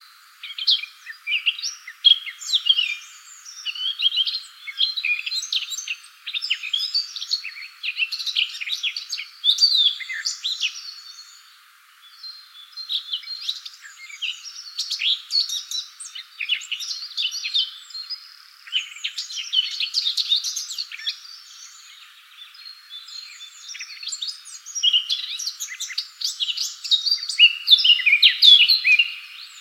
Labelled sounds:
Eurasian Blackcap (Sylvia atricapilla)
- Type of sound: song
- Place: Augsburg, Bavarian Swabia, Bavaria, Germany
- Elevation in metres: 500
- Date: 2013-04-26 09:00